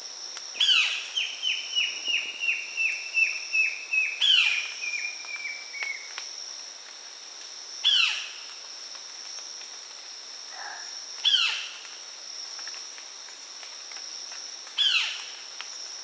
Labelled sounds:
White-bellied Woodpecker (Dryocopus javensis)
- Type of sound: call